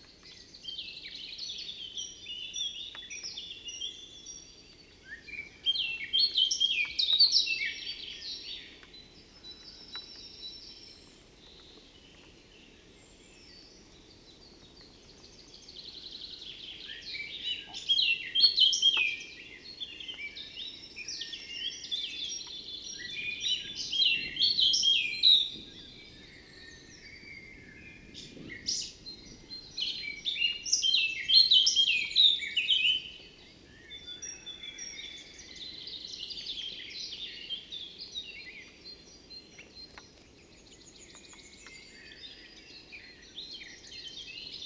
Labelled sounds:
Eurasian Blackcap (Sylvia atricapilla)